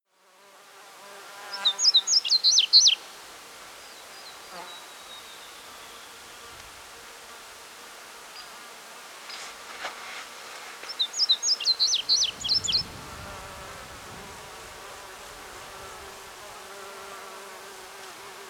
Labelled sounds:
American Goldfinch (Spinus tristis)
- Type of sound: song
- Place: Sherburne NWR, Sherburne, Minnesota, United States
- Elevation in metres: 300
- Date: 2018-07-29 11:13